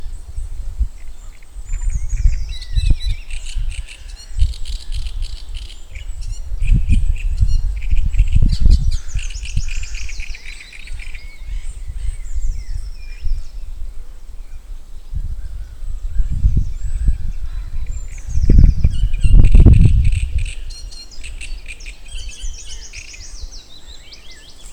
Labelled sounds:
Great Reed Warbler (Acrocephalus arundinaceus)
- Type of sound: song
- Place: Klintholm Havn Mose, Denmark
- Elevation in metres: 2
- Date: 2021-05-12 18:34
- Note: Bird seen and heard very well. Singing from a low position nead the picnic area at Klintholm Havn Mose betwenn 17:58 and 18:40 (5:58 pm and 6:40 pm). Recording equipment and software: Samsung Galaxy S10e (mobile phone) and RecForce II Pro (Android app). File editing: None, except converting file from wav format to mp3 format (Audacity Free Software)